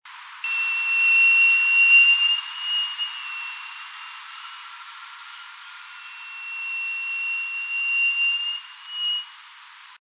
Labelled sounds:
Black-and-gold Cotinga (Lipaugus ater)
- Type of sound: song
- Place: Cachoeira, Itatiaia NP, Rio de Janeiro state, Brazil
- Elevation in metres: 1100
- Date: 1999-10-16 00:00